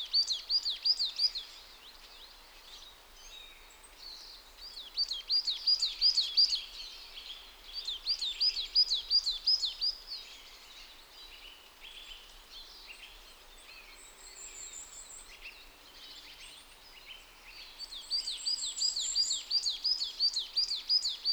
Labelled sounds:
Coal Tit (Periparus ater)